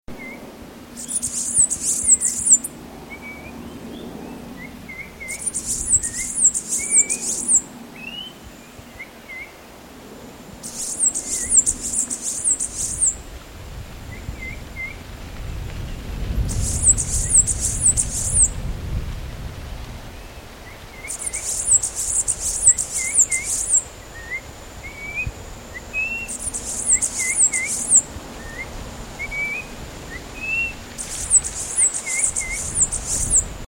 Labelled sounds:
Bananaquit (Coereba flaveola)
- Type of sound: song
- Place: Burbayar Lodge, Nusagandi, Panama
- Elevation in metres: 375
- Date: 2008-02-26 7:20